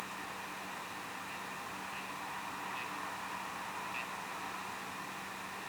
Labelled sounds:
Gadwall (Mareca strepera)
- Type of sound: nocturnal flight call
- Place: Skanörs södra stadspark, Vellinge Municipality, Skåne län, Sweden
- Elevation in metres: 0
- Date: 2020-09-01 21:44